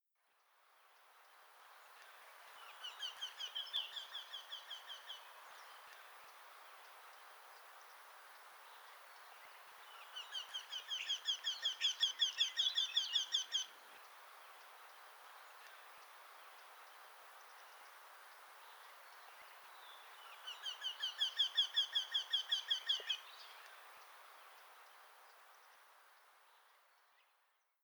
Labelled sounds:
Eurasian Wryneck (Jynx torquilla)
- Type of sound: song
- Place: Nijmegen, Nijmegen, Gelderland, Netherlands
- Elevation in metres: 30
- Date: 2017-05-01 14:17